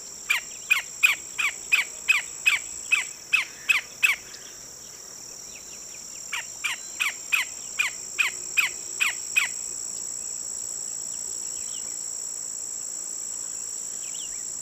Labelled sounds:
Greater Yellowlegs (Tringa melanoleuca)